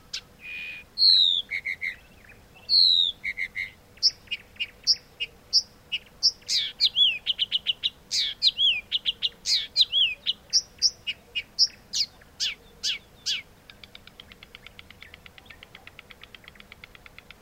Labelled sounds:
Blyth's Reed Warbler (Acrocephalus dumetorum)
- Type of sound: song